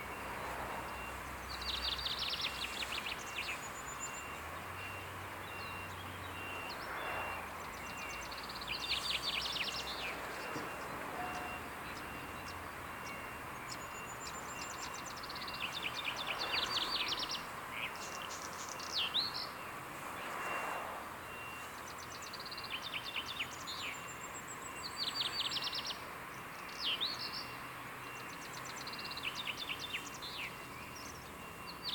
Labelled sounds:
Common Redstart (Phoenicurus phoenicurus)